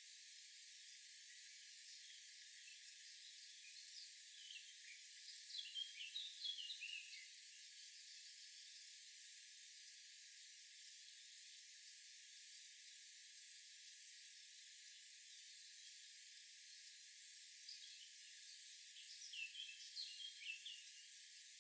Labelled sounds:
Eurasian Blackcap (Sylvia atricapilla)
- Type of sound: song